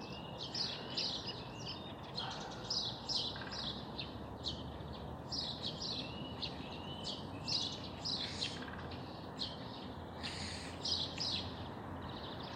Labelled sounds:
Great Spotted Woodpecker (Dendrocopos major)
- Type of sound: drumming